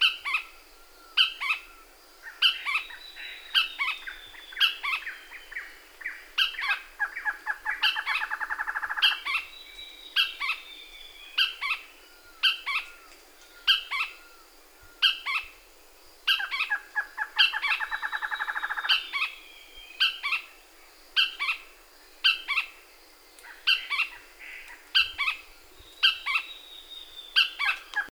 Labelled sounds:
Ruddy Spinetail (Synallaxis rutilans)
- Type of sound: song